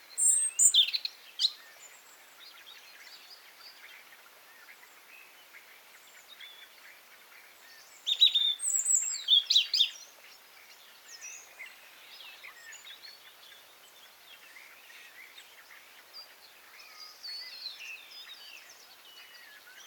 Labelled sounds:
European Robin (Erithacus rubecula)